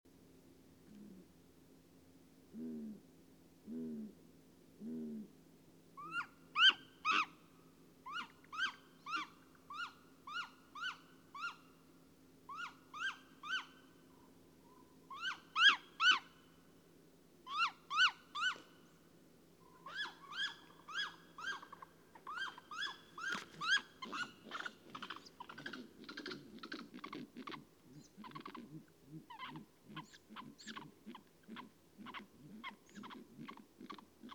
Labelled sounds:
Great Grey Owl (Strix nebulosa)
- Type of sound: Contact/begging call between a pair on nest, call
- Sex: female, male
- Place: Västra Götalands län, Sweden
- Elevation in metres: 90
- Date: 2017-05-18 02:37